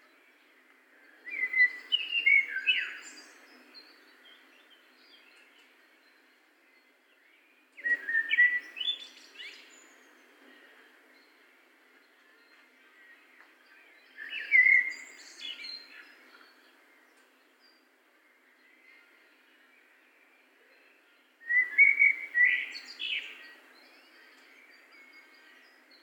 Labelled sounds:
Common Blackbird (Turdus merula)
- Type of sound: song